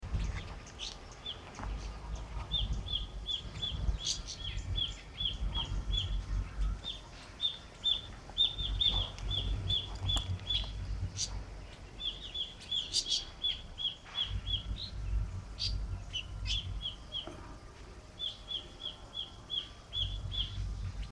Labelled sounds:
Himalayan Cutia (Cutia nipalensis)
- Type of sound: call, song
- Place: Phodong, North Sikkim, Sikkim, India
- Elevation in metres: 1800
- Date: 2016-02-10 12:21